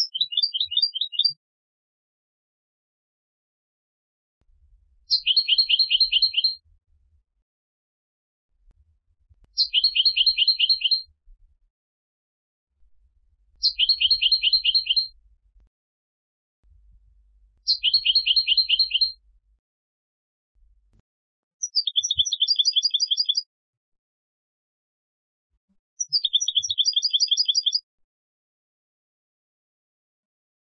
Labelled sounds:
European Goldfinch (Carduelis carduelis)
- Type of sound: song